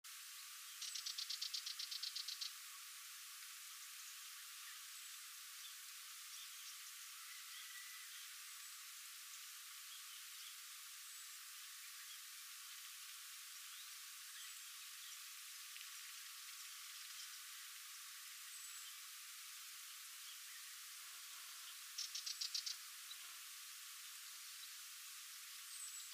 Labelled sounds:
Sardinian Warbler (Curruca melanocephala)
- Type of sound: call
- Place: lora del río, sevilla, andalucía, Spain
- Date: 2015-12-05